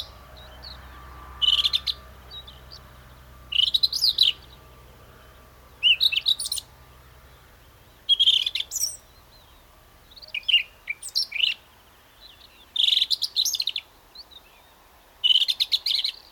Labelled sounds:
Rufous-tailed Scrub Robin (Cercotrichas galactotes)
- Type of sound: song